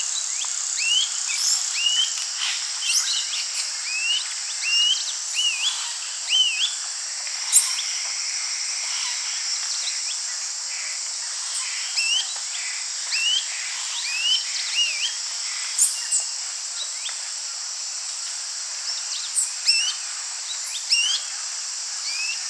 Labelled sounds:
Grey-crowned Flatbill (Tolmomyias poliocephalus)
- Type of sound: song
- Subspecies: poliocephalus
- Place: Sani Lodge, Sucumbíos, Ecuador
- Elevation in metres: 240
- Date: 2019-05-08 08:00